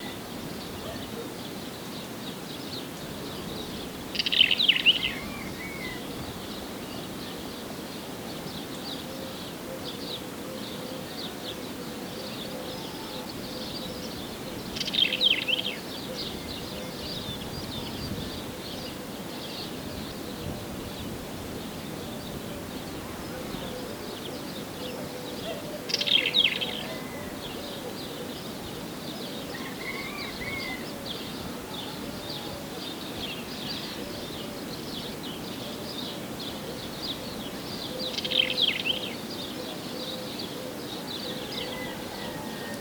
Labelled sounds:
Western Black-eared Wheatear (Oenanthe hispanica)
- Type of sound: song
- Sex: male
- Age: adult
- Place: Cintados, Tavira, Faro, Portugal
- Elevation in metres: 150
- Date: 2020-05-28 08:30